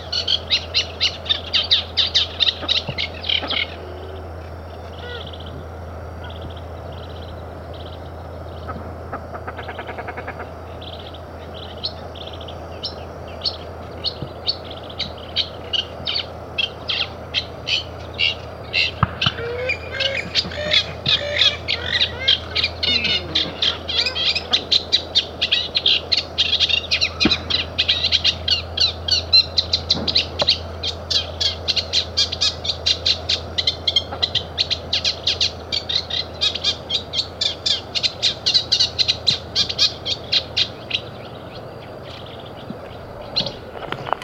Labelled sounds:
Eurasian Reed Warbler (Acrocephalus scirpaceus)
- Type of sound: song